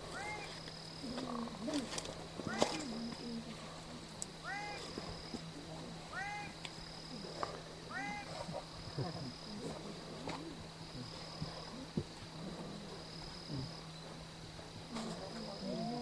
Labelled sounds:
Blue Bird-of-paradise (Paradisaea rudolphi)